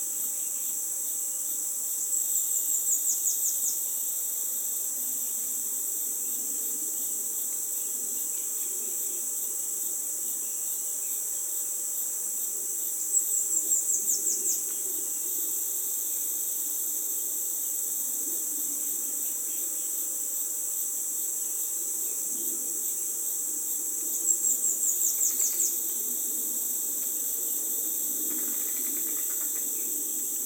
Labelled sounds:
Orange-bellied Flowerpecker (Dicaeum trigonostigma)
- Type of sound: song
- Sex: male
- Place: SAFE project, Sabah, Borneo, Malaysia
- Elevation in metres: 430
- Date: 2018-03-10 11:17
- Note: The bird was recorded hopping around in an area with a lot of Melastoma bushes (Melastoma malabathricum) and Macaranga trees (i.e. open-canopy area)